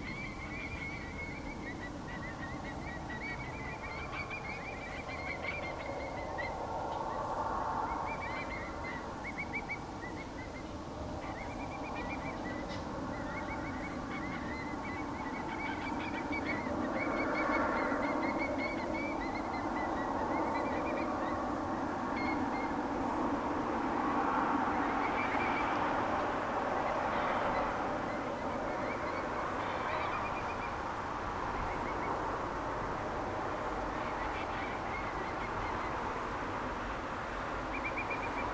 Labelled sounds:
Eurasian Whimbrel (Numenius phaeopus)
- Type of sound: nocturnal flight call